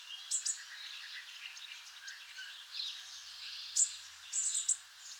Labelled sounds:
American Bushtit (Psaltriparus minimus)
- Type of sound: call
- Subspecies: personatus
- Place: Mx, Distrito Federal, Lomas de Bezares, Calle Colina, Mexico
- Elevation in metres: 2400
- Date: 2019-02-24 09:00